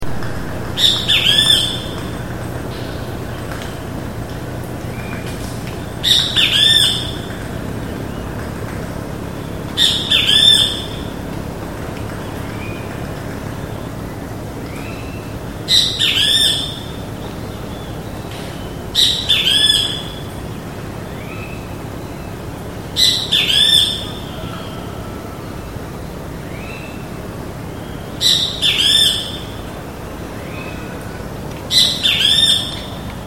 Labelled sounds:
Great Kiskadee (Pitangus sulphuratus)
- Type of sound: song
- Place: Comandatuba Island, Una, Bahia, Brazil
- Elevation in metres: 0
- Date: 2011-10-16 09:00